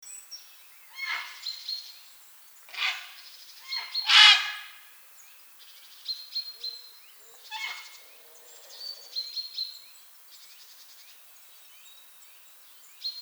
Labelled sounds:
Grey Heron (Ardea cinerea)
- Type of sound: call
- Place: Wäldchen b. Grünsink (near Hofstetten), Landsberg am Lech, Oberbayern, Bayern, Germany
- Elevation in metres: 650
- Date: 2017-02-18 11:23
- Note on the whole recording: at least 3 Grey Herons in the nesting trees from last year, part 3